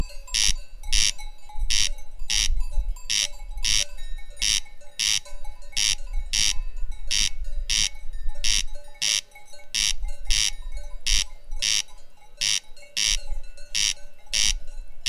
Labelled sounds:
Corn Crake (Crex crex)
- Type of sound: song
- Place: Habkern, Interlaken District, Canton of Bern, Switzerland
- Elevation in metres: 1300
- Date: 2014-07-16 22:30
- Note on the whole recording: Singing in very wet alpine meadow